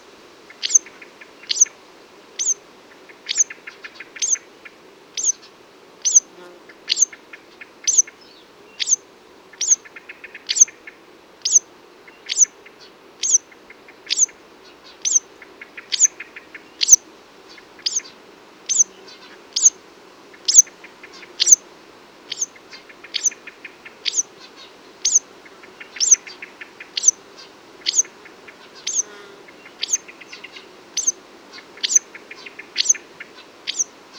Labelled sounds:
White Wagtail (Motacilla alba)
- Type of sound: alarm call